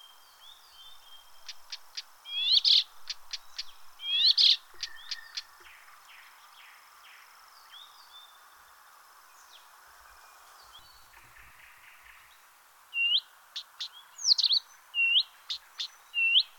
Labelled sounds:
Blyth's Reed Warbler (Acrocephalus dumetorum)